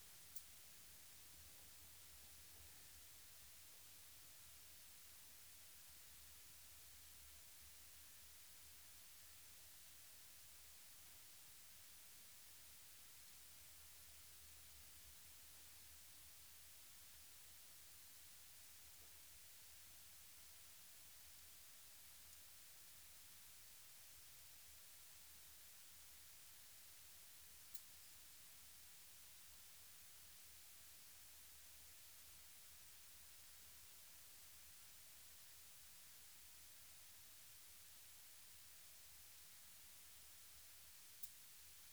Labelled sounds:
Werner's Bright Bush-cricket (Poecilimon werneri)
- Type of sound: ? calling song
- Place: Aitolia-Akarnania (Central Greece), near Agrinion, 24 v 2015, coll. K.-G. Heller, location:, Greece
- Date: 2015-05-28